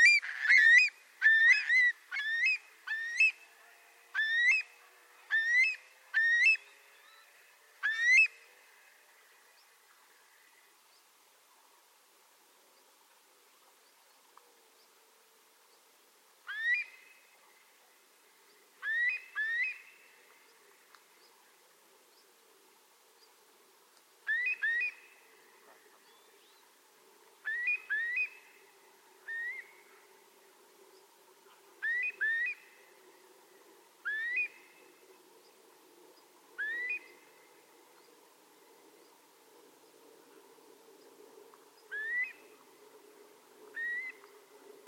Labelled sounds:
Eurasian Curlew (Numenius arquata)
- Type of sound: flight call